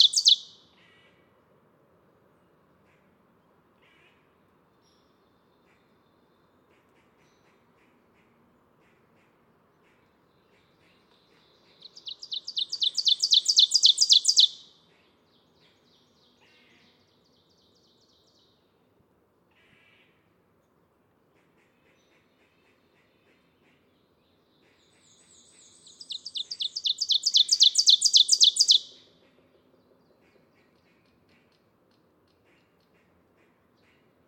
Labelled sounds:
Ovenbird (Seiurus aurocapilla)
- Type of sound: song